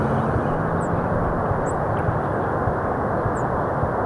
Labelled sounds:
Savannah Sparrow (Passerculus sandwichensis)
- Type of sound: call, flight call
- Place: Griffith Park (near Los Angeles), Los Angeles County, California, United States
- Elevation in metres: 300
- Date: 2022-11-05 08:00
- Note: White-crowned Sparrow flight call in the middle